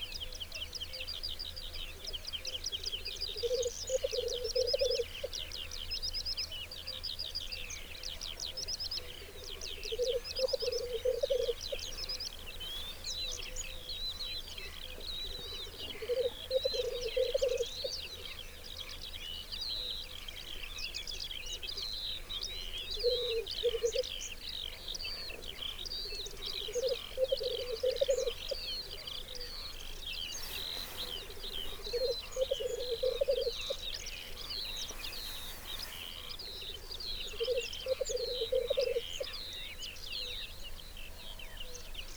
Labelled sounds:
Black Grouse (Lyrurus tetrix)
- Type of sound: song